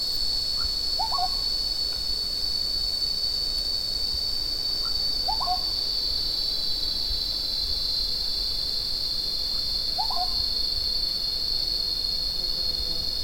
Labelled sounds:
Black-headed Oriole (Oriolus larvatus)
- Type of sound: song
- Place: Chembe Bird Sanctuary, near Kalulushi, Copperbelt, Zambia
- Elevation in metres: 1200
- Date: 2013-11-01 13:00
- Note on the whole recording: same bird as previous XC nr